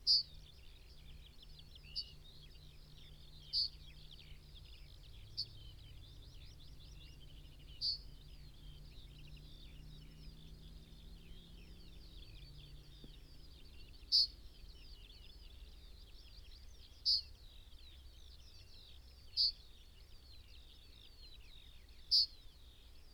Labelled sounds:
Yellowhammer (Emberiza citrinella)
- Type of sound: call